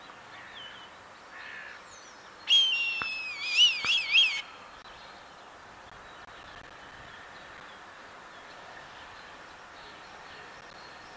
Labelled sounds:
Red Kite (Milvus milvus)
- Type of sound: song
- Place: Rodersdorf, Dorneck, Solothurn, Switzerland
- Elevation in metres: 380
- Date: 2021-02-20 13:00